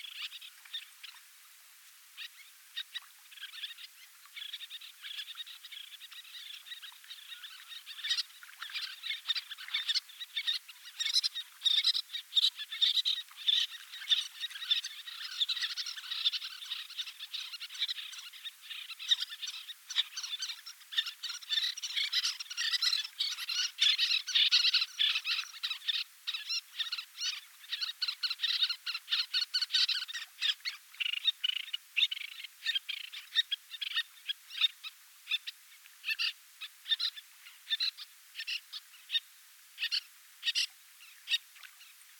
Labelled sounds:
Little Tern (Sternula albifrons)